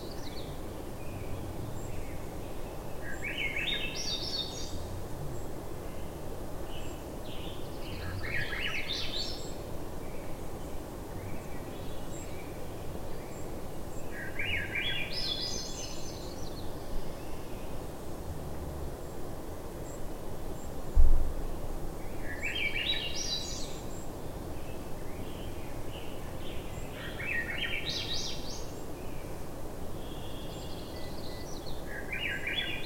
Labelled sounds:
Swainson's Thrush (Catharus ustulatus)
- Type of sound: song